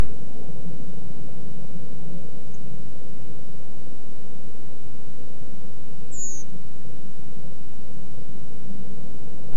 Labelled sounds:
Song Thrush (Turdus philomelos)
- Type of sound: nocturnal flight call
- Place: Tacumshane, Wexford, County Wexford, Ireland
- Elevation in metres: 0
- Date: 2021-12-18 00:00